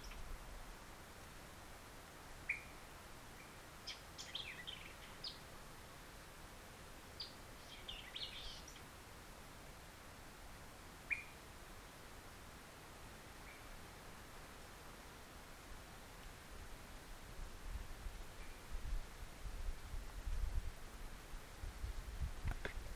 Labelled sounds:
White-eyed Vireo (Vireo griseus)
- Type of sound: song